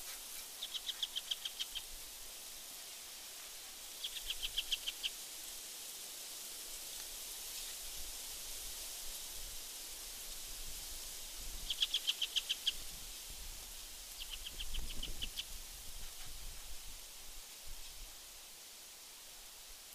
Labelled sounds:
Montagu's Harrier (Circus pygargus)
- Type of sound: alarm call